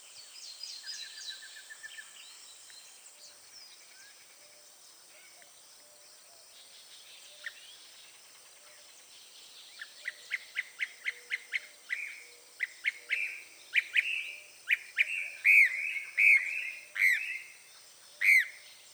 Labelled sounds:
Brown-crested Flycatcher (Myiarchus tyrannulus)